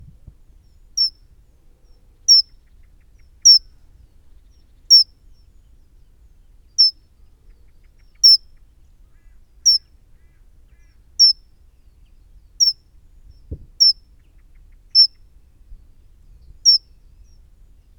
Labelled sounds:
Dunnock (Prunella modularis)
- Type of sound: call
- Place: Ryedale District (near Helperthorpe), North Yorkshire, England, United Kingdom
- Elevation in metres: 80
- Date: 2013-03-05 07:17